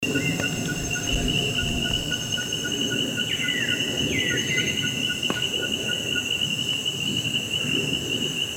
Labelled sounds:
African Emerald Cuckoo (Chrysococcyx cupreus)
- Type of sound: song
- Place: Abrafo Forest, Ghana
- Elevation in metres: 170
- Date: 2015-12-03 09:00